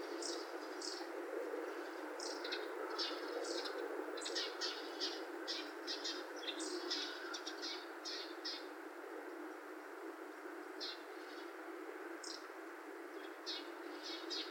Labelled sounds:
Long-tailed Tit (Aegithalos caudatus)